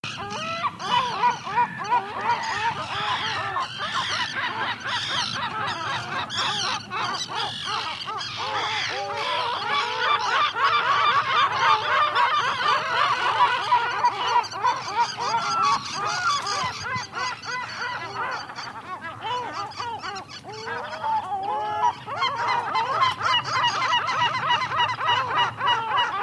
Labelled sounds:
Yellow-legged Gull (Larus michahellis)
- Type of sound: call
- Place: Chablais de Cudrefin, VD, Switzerland
- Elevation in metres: 420
- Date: 2016-05-10 11:00